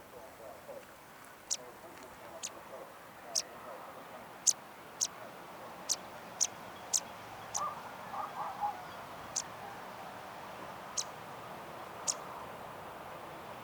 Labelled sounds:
Paddyfield Pipit (Anthus rufulus)
- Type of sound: call
- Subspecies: rufulus
- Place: Nong Mak Hep reservoir, Udon Thani, Thailand
- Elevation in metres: 190
- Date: 2017-02-13 09:43